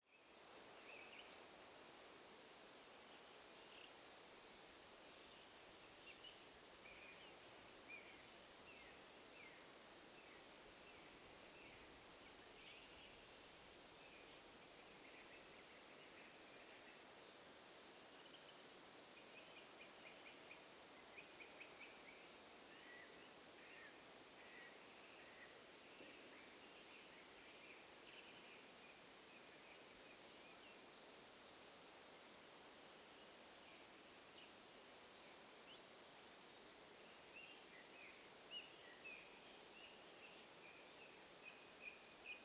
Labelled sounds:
Goldcrest (Regulus regulus)
- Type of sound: call
- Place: Arrondissement de Limoux (near Montfort-sur-Boulzane), Aude, Occitanie, France
- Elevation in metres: 1500
- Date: 2022-02-28 07:30